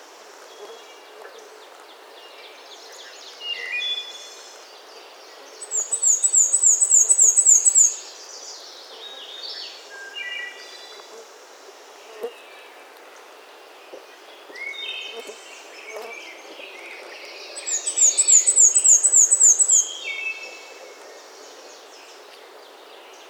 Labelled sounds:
Black-and-white Warbler (Mniotilta varia)
- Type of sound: song